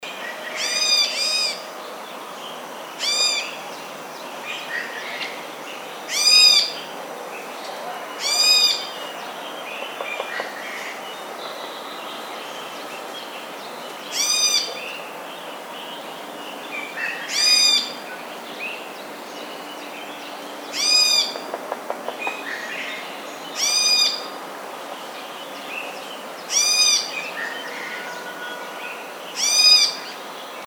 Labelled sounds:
Black Bulbul (Hypsipetes leucocephalus)
- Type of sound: call
- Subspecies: leucocephalus
- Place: Fuzhou Forest Park, Fuzhou, Fujian Province, China
- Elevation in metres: 70
- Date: 2014-05-10 09:46